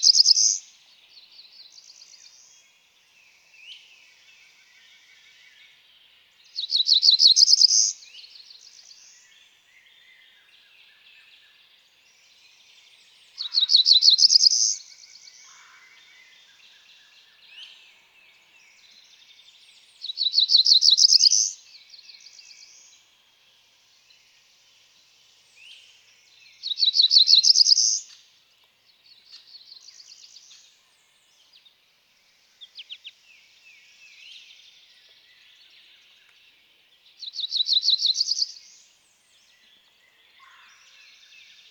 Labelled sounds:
Cerulean Warbler (Setophaga cerulea)